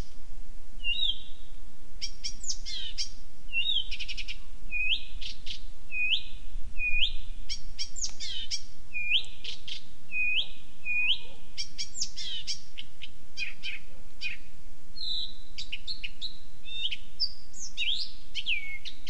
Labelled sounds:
Blyth's Reed Warbler (Acrocephalus dumetorum)
- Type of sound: song